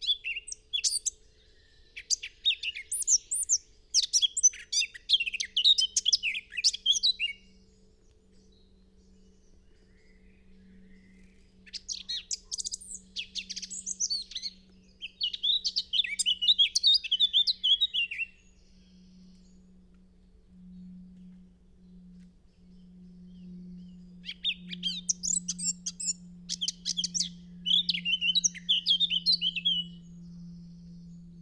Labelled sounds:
Eurasian Blackcap (Sylvia atricapilla)
- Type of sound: song